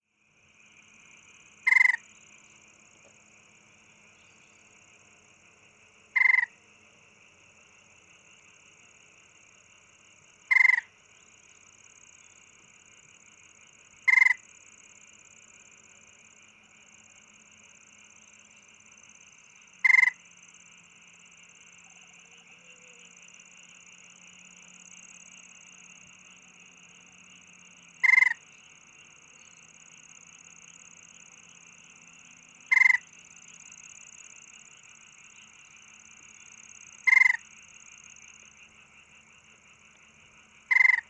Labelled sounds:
Swinhoe's Rail (Coturnicops exquisitus)
- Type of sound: song
- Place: Muraviovka Park, Russian Federation
- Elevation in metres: 120
- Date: 2016-06-09 22:27